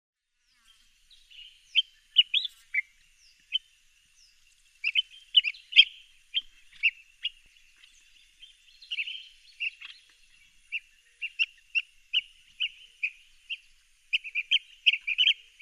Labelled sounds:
Rosy Bee-eater (Merops malimbicus)